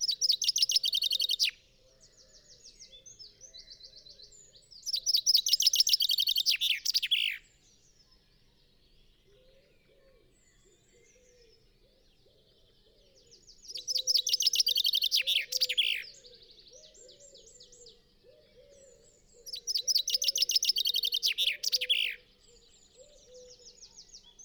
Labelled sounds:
Eurasian Blue Tit (Cyanistes caeruleus)
- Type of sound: song